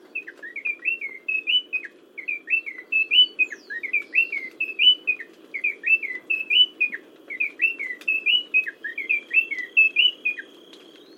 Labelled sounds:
Munchique Wood Wren (Henicorhina negreti)
- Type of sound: song
- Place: PNN Tatamá - Cerro Montezuma, Colombia
- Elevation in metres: 2400
- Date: 2017-01-15 07:00